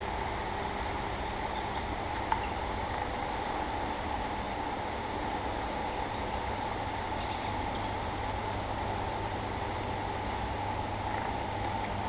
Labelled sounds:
Eurasian Treecreeper (Certhia familiaris)
- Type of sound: call
- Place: Urzhumka, Russian Federation
- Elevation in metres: 120
- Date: 2012-09-16